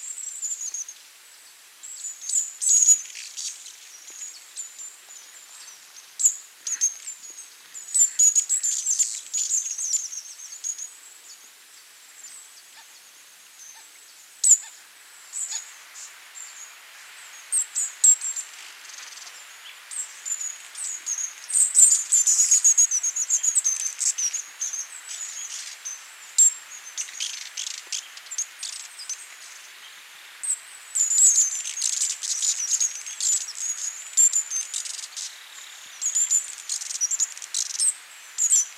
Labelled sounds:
Green-backed Firecrown (Sephanoides sephaniodes)